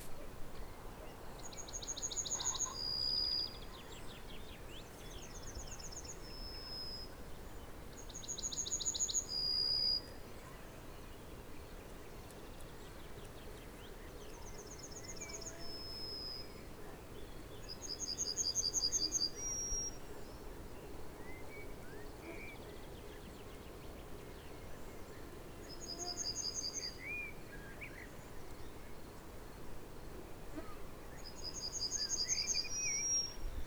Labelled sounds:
Yellowhammer (Emberiza citrinella)
- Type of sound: song